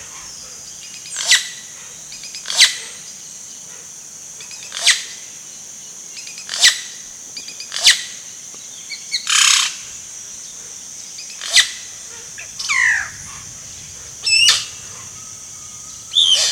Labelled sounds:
Yellow-rumped Cacique (Cacicus cela)
- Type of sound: song